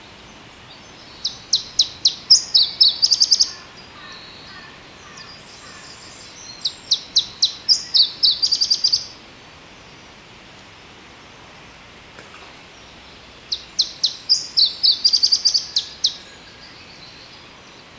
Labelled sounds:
Iberian Chiffchaff (Phylloscopus ibericus)
- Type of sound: song
- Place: Scherpenheuvel-Zichem, Vlaams-Brabant, Vlaanderen, Belgium
- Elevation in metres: 20
- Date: 2017-05-07 10:00